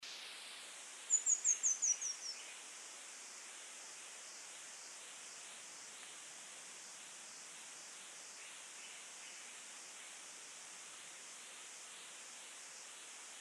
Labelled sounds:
Pin-tailed Manakin (Ilicura militaris)
- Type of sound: song
- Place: Rio Taquari, Parati, Rio de Janeiro, Brazil
- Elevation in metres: 1125
- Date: 1997-11-01 15:40
- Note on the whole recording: DCB 198-8